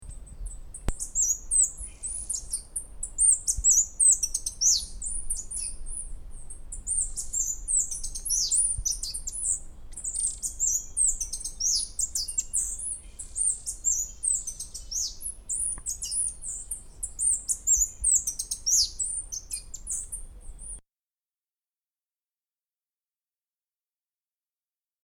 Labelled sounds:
Green-striped Brushfinch (Arremon virenticeps)
- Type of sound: song
- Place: Am Mexico COntadero, Mexico City, Mexico
- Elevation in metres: 2700
- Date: 2010-06-11 10:30